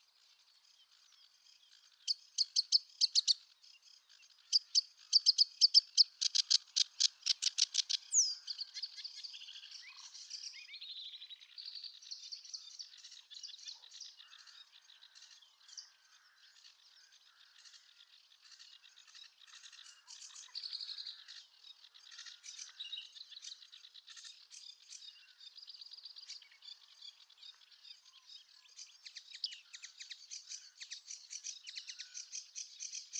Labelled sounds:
Sedge Warbler (Acrocephalus schoenobaenus)
- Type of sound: song